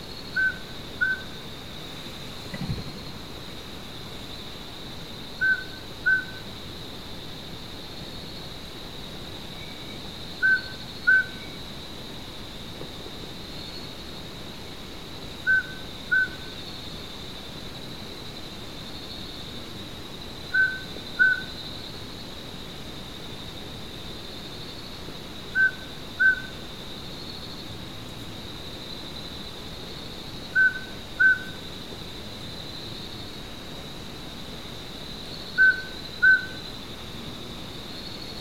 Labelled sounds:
Mountain Scops Owl (Otus spilocephalus)
- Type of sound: song
- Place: Tambon Pa Kha, Amphoe Tha Wang Pha, Chang Wat Nan, Thailand
- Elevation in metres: 1300
- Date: 2021-02-24 04:30